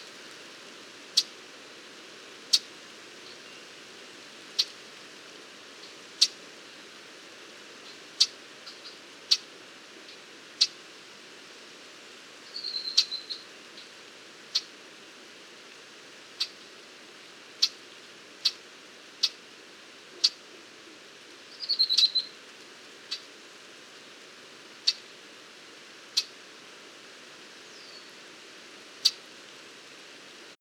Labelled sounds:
Red-winged Blackbird (Agelaius phoeniceus)
- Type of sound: call